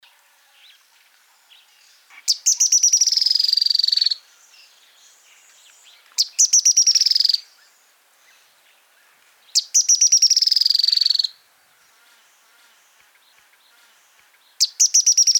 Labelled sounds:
Namaqua Warbler (Phragmacia substriata)
- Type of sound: song
- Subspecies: substriata
- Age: adult
- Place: 70km S of Calvinia on Route 355, Hantam Municipality, Namakwa, Northern Cape, South Africa
- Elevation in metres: 400
- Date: 2019-10-23 12:26